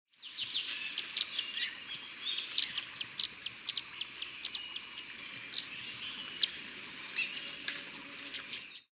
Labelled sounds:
Velvet-fronted Nuthatch (Sitta frontalis)
- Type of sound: call
- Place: Base of Old road to Fraser's Hill. The Gap, Pahang, Malaysia
- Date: 2014-05-27 09:15